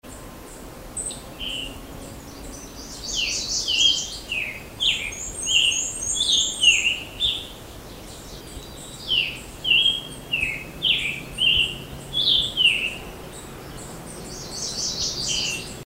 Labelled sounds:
Scarlet Tanager (Piranga olivacea)
- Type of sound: call, song
- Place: Sharp's Ridge Memorial Park, Knoxville, Tennessee, United States
- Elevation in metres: 200
- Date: 2009-05-22